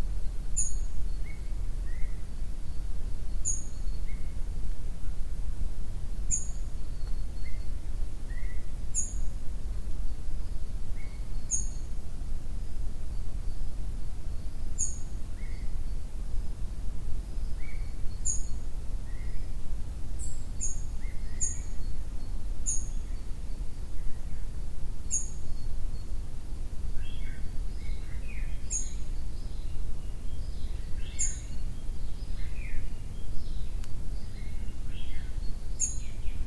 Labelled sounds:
Cinnamon-bellied Saltator (Saltator grandis)
- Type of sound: contact call?